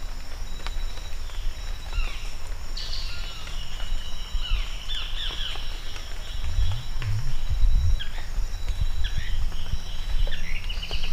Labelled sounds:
Dusky-chested Flycatcher (Myiozetetes luteiventris)
- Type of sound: song